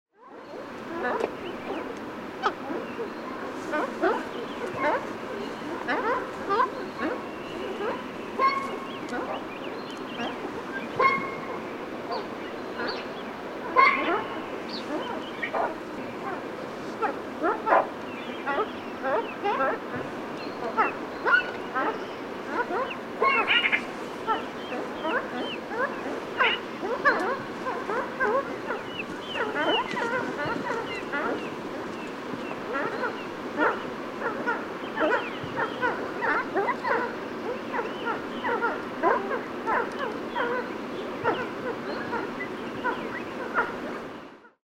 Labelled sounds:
Tibetan Eared Pheasant (Crossoptilon harmani)